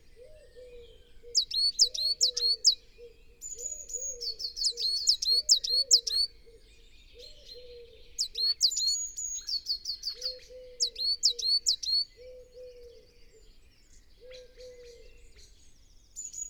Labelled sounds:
Coal Tit (Periparus ater)
- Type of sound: song